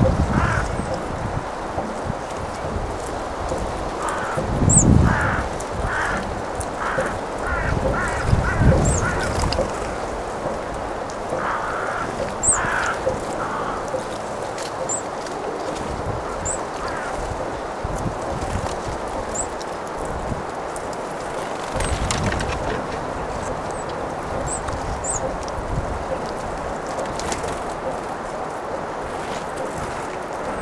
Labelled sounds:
Hawfinch (Coccothraustes coccothraustes)
- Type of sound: call